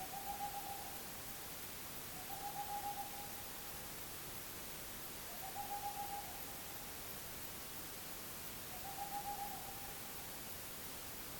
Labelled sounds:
Boreal Owl (Aegolius funereus)